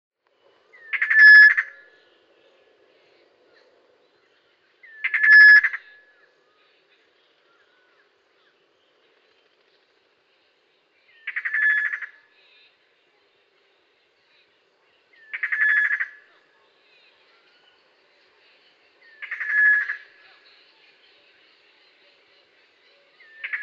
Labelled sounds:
Swamp Boubou (Laniarius bicolor)
- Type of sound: song
- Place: Shakawe River Lodge area, Botswana
- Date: 2016-11-20 16:00